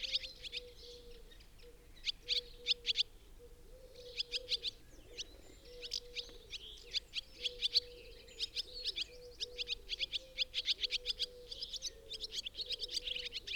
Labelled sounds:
Barn Swallow (Hirundo rustica)